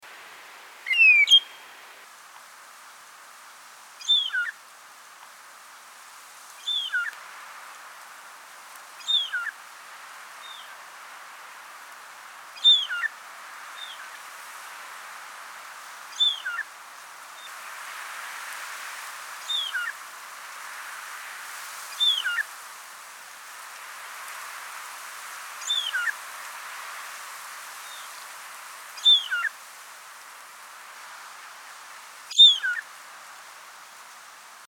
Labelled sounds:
Magpie Shrike (Urolestes melanoleucus)
- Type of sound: call
- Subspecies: melanoleucus
- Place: Polokwane Game Reserve, Polokwane, Limpopo, South Africa
- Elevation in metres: 1300
- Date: 2019-10-29 07:49